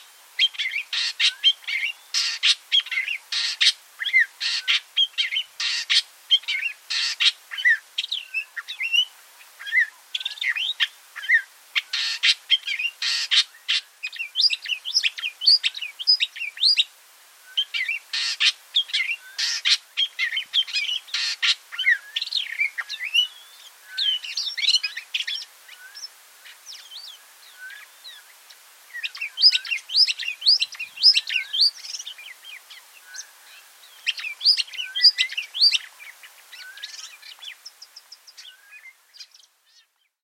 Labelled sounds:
Southern Fiscal (Lanius collaris)
- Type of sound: song